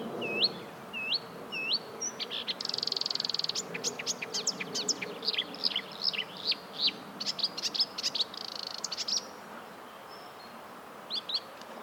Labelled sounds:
Marsh Warbler (Acrocephalus palustris)
- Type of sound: song